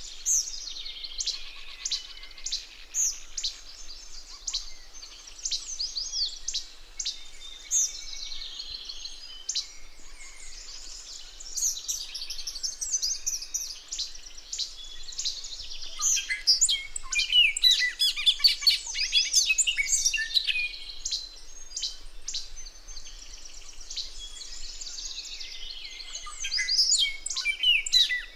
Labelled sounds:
Bobolink (Dolichonyx oryzivorus)
- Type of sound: song